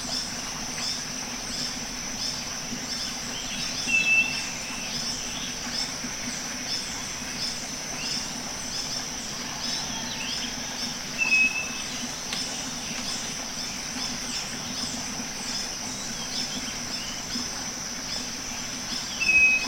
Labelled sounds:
Southern Nightingale-Wren (Microcerculus marginatus)
- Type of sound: song